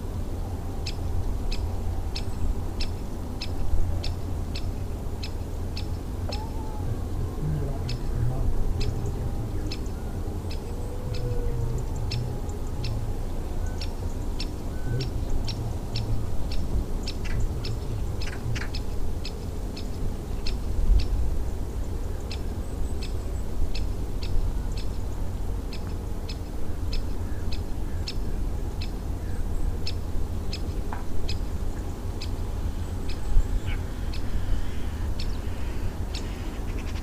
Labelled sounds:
Great Spotted Woodpecker (Dendrocopos major)
- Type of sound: call